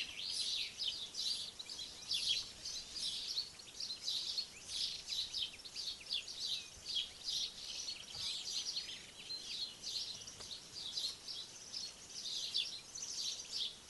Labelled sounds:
House Sparrow (Passer domesticus)